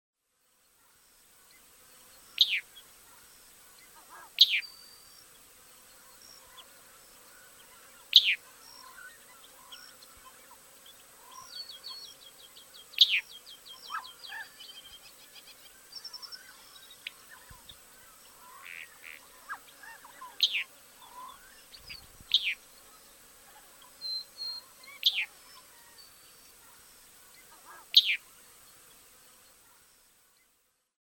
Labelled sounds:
Black-backed Water Tyrant (Fluvicola albiventer)
- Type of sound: song
- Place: Establecimiento El Dorado (Ruta 1 al sur de Cayastá), Departamento Garay, provincia de Santa Fe, Argentina
- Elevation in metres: 1